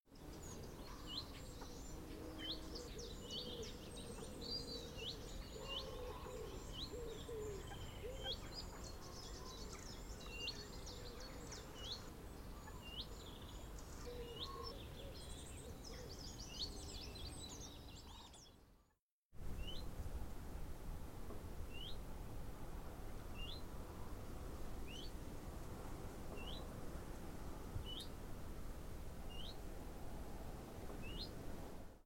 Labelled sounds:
Willow Warbler (Phylloscopus trochilus)
- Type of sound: call
- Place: Ireland (near Bangor), Ards and North Down, Northern Ireland, United Kingdom
- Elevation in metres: 50
- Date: 2020-04-17 08:30
- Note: I apologize for adding two sets of calls from a Willow Warbler. The reason is to facilitate a comparison between individuals. In fact, the first clip is a spring adult from April; the second clip (0:19) is an autumn bird, possibly a juvenile (although I don't know), recorded on 1st August. If you wish to click and hear the equivalent calls from Chiffchaffs, they are here: XC562501 Just in case listeners think that the first calls are actually from a Chiffchaff (because you can hear snatches of Chiffchaff song at 0:02 and 0:08) I can confirm that BOTH species were present in the area. These calls are from a Willow Warbler that I could see - and it was singing during about 95% of the time. It called very little - and probably would not have called at all except for the fact that it could see me